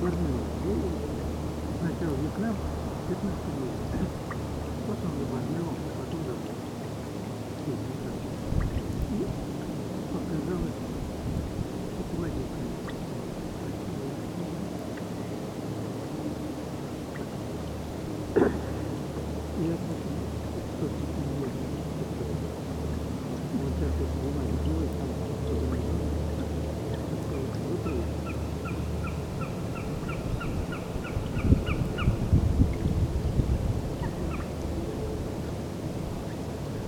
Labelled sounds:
Northern Goshawk (Accipiter gentilis)
- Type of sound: call